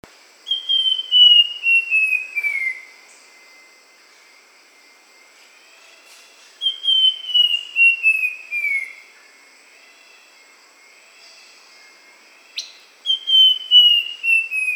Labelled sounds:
Moustached Babbler (Malacopteron magnirostre)
- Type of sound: song
- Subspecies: magnirostre
- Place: Tioman, road to Juara, Malaysia
- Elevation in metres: 280
- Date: 2013-09-29 07:07
- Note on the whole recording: Same bird as XC201787, XC201790, XC201791